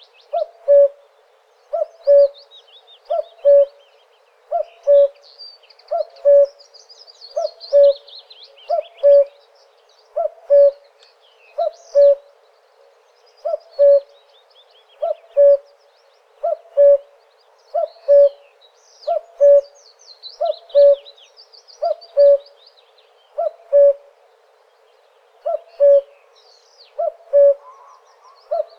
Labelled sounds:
Common Cuckoo (Cuculus canorus)
- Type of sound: song